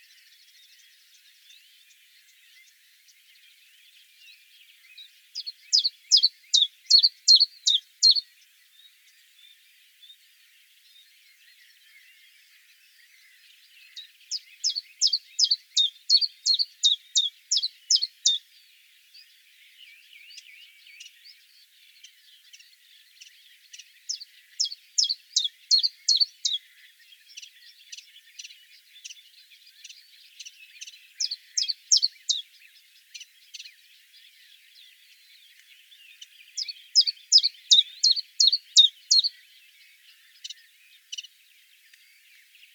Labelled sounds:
Common Chiffchaff (Phylloscopus collybita)
- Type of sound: song